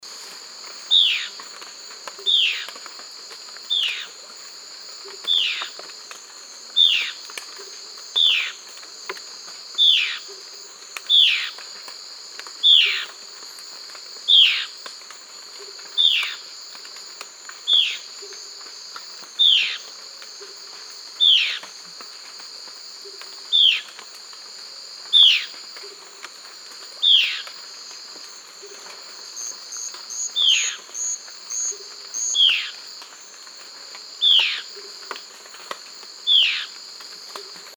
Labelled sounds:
Black-faced Antbird (Myrmoborus myotherinus)
- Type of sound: call
- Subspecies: elegans
- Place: Yasuní Research Station, Parque Nacional Yasuní, Orellana, Ecuador
- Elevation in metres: 280
- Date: 2011-01-07 7:45